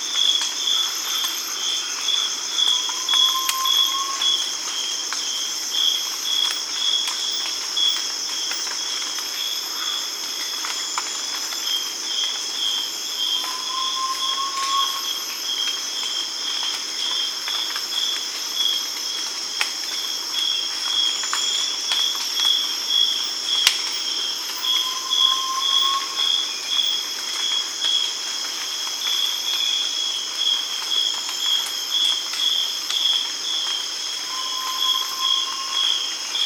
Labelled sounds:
Tapajos Antpitta (Myrmothera subcanescens)
- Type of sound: song